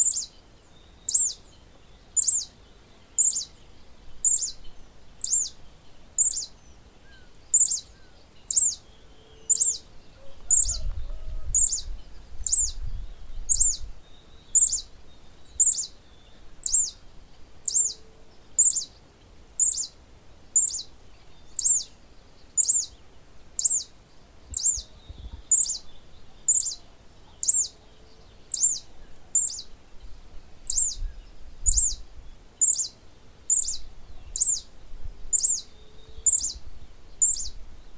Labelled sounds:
Broad-tipped Hermit (Anopetia gounellei)
- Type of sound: song